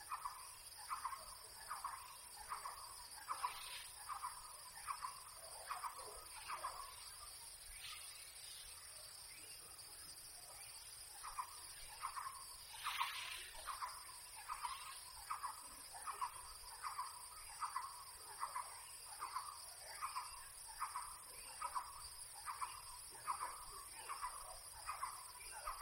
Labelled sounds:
Moustached Barbet (Psilopogon incognitus)
- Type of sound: call